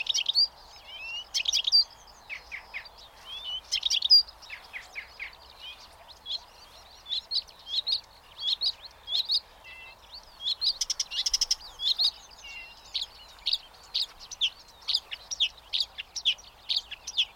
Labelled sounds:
Blyth's Reed Warbler (Acrocephalus dumetorum)
- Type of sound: song